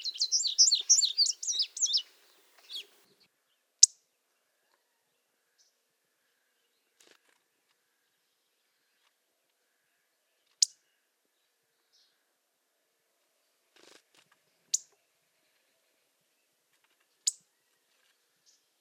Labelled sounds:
Indigo Bunting (Passerina cyanea)